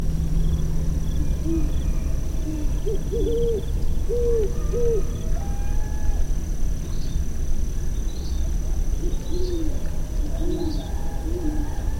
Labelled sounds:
Great Horned Owl (Bubo virginianus)
- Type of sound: song
- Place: Isla de las aves, Atlacomulco, Estado de México, Mexico
- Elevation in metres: 2700
- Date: 2017-06-23 06:00